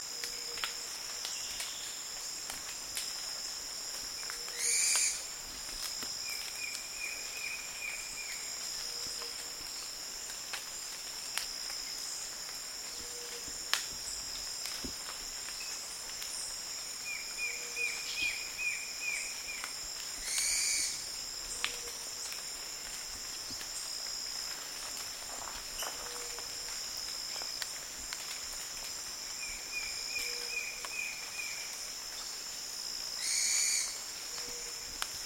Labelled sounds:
Double-banded Pygmy Tyrant (Lophotriccus vitiosus)
- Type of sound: song
- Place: Kourou, piste de la Montagne Plomb, French Guiana
- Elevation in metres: 10
- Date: 2018-10-14 17:00